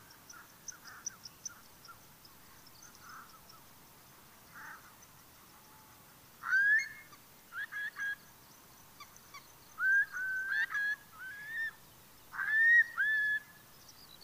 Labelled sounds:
Eurasian Curlew (Numenius arquata)
- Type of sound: nocturnal flight call
- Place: Tacumshin Lake (East End), County Wexford, Ireland
- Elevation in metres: 0
- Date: 2022-04-19 03:30